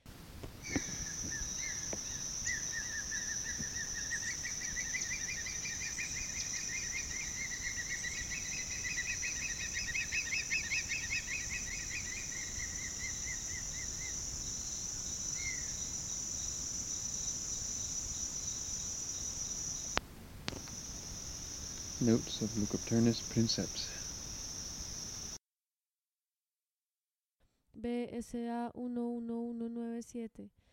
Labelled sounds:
Barred Hawk (Morphnarchus princeps)